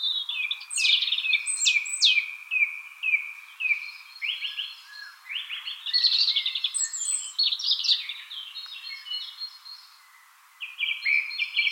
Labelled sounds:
Song Thrush (Turdus philomelos)
- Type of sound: song